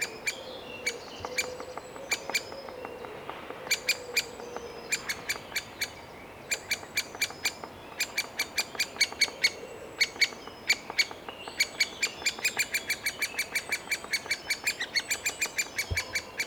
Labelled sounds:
Great Spotted Woodpecker (Dendrocopos major)